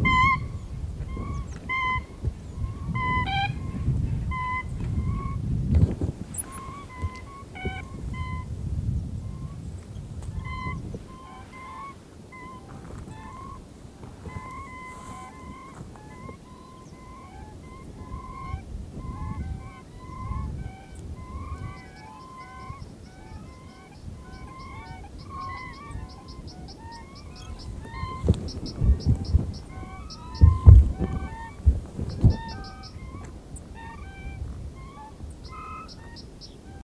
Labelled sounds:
Siberian Crane (Leucogeranus leucogeranus)
- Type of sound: flight call